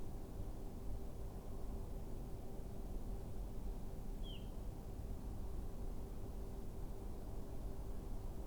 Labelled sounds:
Little Ringed Plover (Charadrius dubius)
- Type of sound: nocturnal flight call
- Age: adult
- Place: Great Britain (near Huddersfield), West Yorkshire, England, United Kingdom
- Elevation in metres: 150
- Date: 2022-04-29 02:46